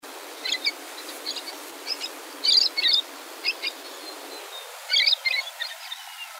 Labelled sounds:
Pileated Parrot (Pionopsitta pileata)
- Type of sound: flight call
- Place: Urupema, Santa Catarina, Brazil
- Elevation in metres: 1400
- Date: 2013-01-15 08:00